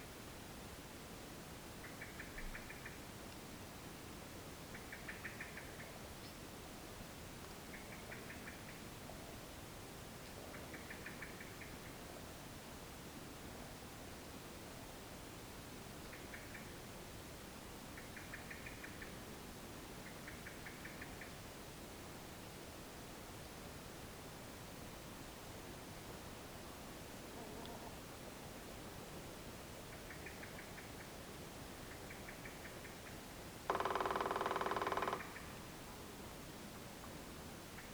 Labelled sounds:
Grey-headed Woodpecker (Picus canus)
- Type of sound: drumming